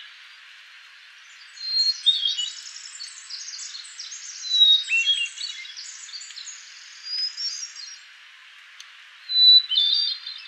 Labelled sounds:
Hermit Thrush (Catharus guttatus)
- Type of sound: song